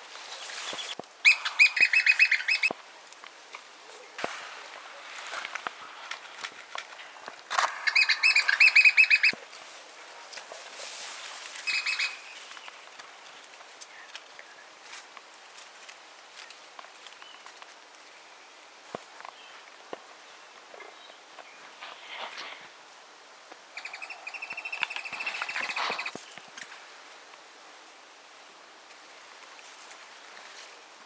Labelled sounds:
Des Murs's Wiretail (Sylviorthorhynchus desmurii)
- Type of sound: song